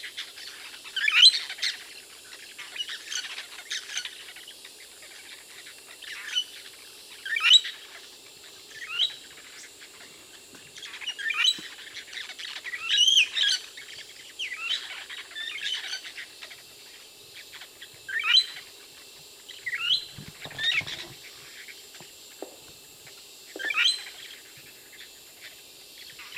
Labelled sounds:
Brown-hooded Parrot (Pyrilia haematotis)
- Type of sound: call